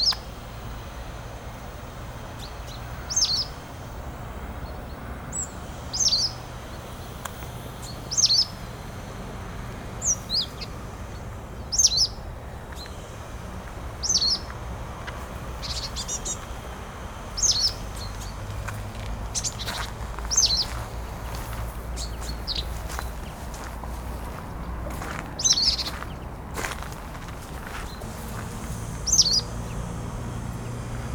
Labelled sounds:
White Wagtail (Motacilla alba)
- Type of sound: call